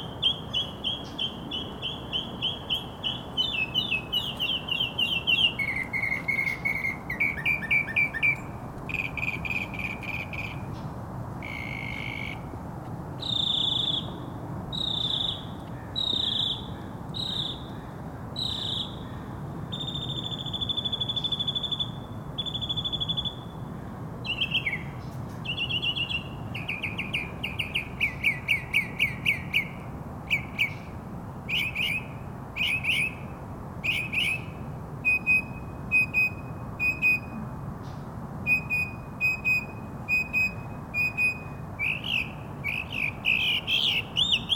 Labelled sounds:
Northern Mockingbird (Mimus polyglottos)
- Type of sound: song